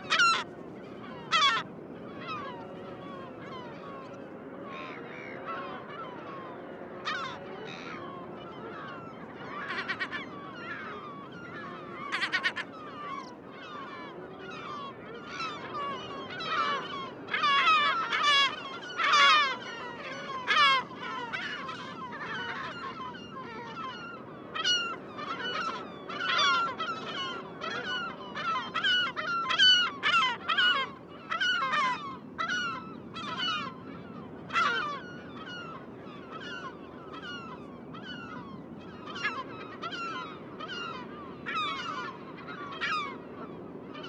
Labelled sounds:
Kelp Gull (Larus dominicanus)
- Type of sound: call